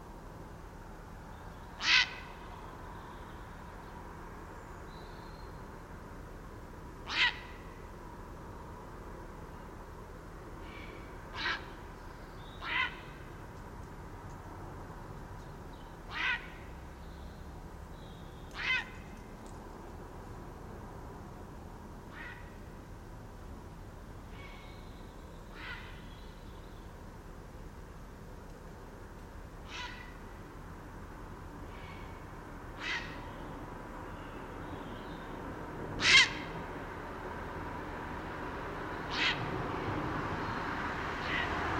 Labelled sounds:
Grey Heron (Ardea cinerea)
- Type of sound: flight call